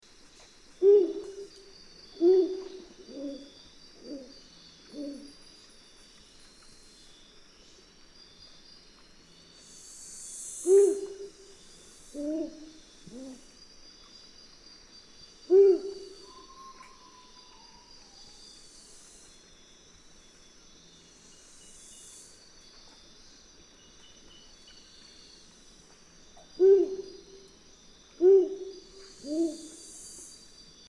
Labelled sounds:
Black-banded Owl (Strix huhula)
- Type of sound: song
- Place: El Para, east of Archidona, Napo, Ecuador
- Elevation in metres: 750
- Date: 2011-01-24 05:30